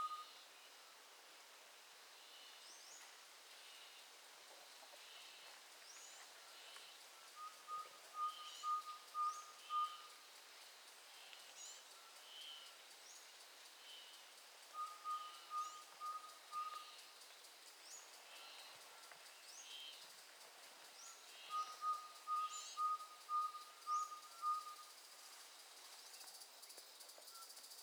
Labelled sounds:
Subtropical Pygmy Owl (Glaucidium parkeri)
- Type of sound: song